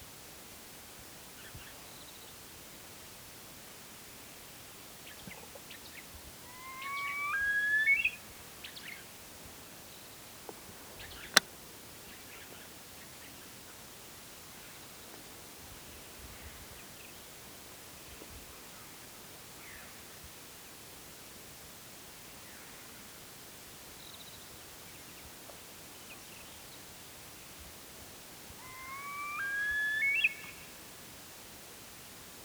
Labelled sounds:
Caspian Snowcock (Tetraogallus caspius)
- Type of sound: song